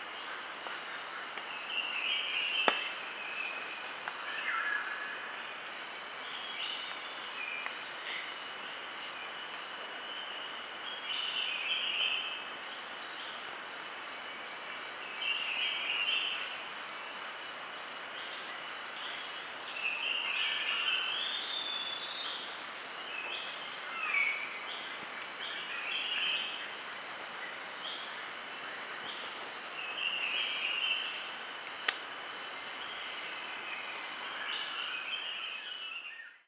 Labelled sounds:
Yellow-breasted Flowerpecker (Prionochilus maculatus)
- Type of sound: call